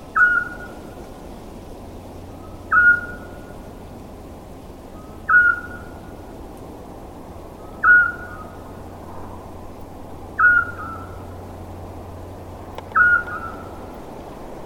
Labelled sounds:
Eurasian Scops Owl (Otus scops)
- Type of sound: song